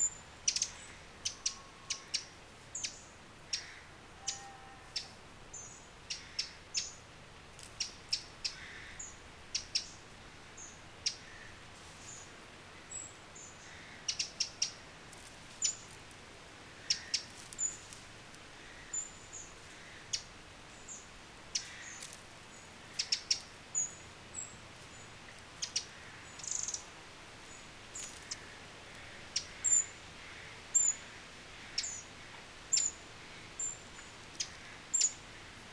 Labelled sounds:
Eurasian Wren (Troglodytes troglodytes)
- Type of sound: call